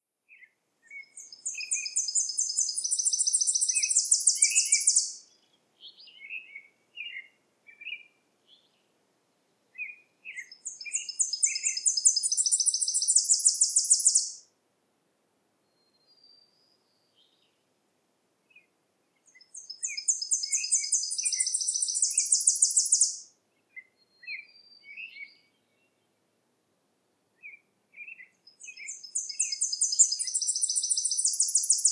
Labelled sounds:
Tennessee Warbler (Leiothlypis peregrina)
- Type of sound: song
- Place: Yukon, Unorganized, Yukon, Yukon Territory, Canada
- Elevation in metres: 600
- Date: 2018-06-21 05:45